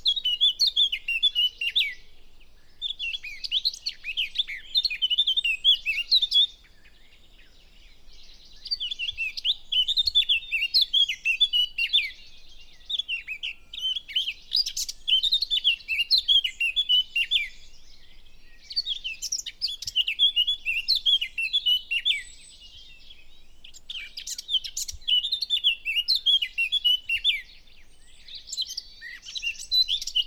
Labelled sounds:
Eurasian Blackcap (Sylvia atricapilla)
- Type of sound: song